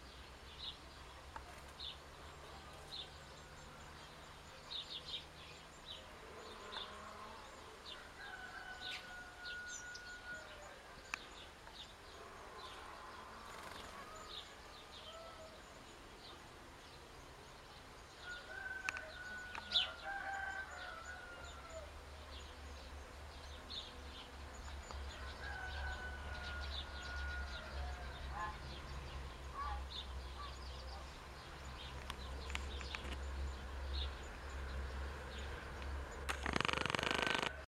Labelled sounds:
Spotted Flycatcher (Muscicapa striata)
- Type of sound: song